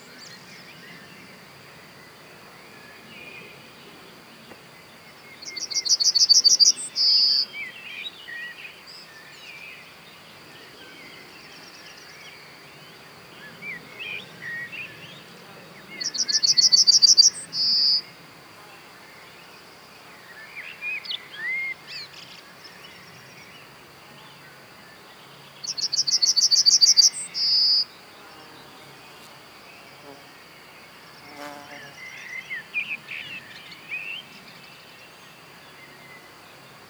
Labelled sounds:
Yellowhammer (Emberiza citrinella)
- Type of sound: song